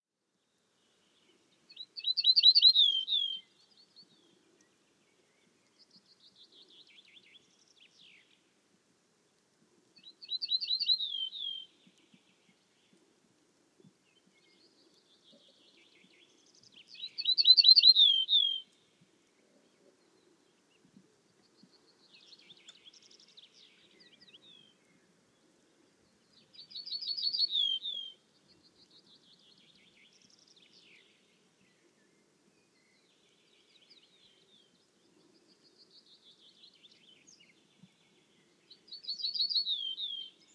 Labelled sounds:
Ortolan Bunting (Emberiza hortulana)
- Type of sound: song
- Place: Hössjö, Umeå, Västerbottens län, Sweden
- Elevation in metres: 80
- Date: 2020-05-21 08:00
- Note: A second Ortolan Bunting in the background